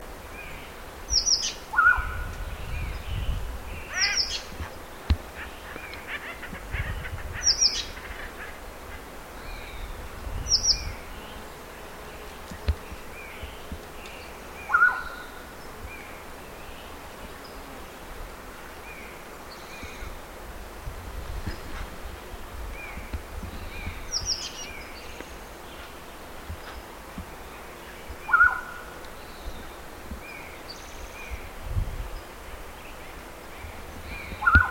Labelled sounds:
Mountain Quail (Oreortyx pictus)
- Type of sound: call
- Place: Red Box to Valley Forge Campground, Angeles National Forest, Los Angeles County, California, United States
- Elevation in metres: 1200
- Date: 2017-05-28 07:48
- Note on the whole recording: Recorded at a range of roughly 50 meters in chaparral on a south-facing slope. This was near the boundary between chaparral and forest in the canyon bottom. Equipment: Sony PCM-M10 and Sennheiser ME67. Edits to the file: trimmed and normalized to -3 dB